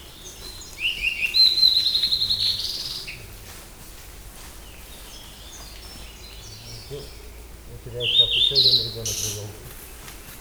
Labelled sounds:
Blue-and-white Flycatcher (Cyanoptila cyanomelana)
- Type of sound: song